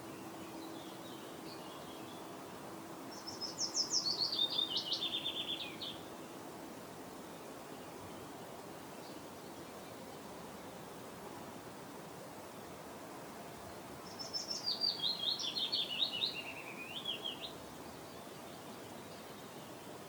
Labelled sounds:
Willow Warbler (Phylloscopus trochilus)
- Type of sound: song